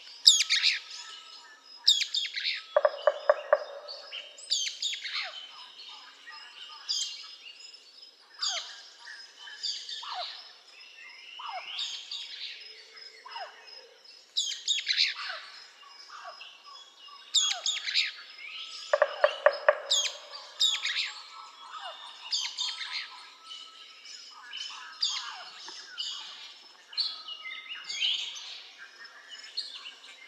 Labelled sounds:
Social Flycatcher (Myiozetetes similis)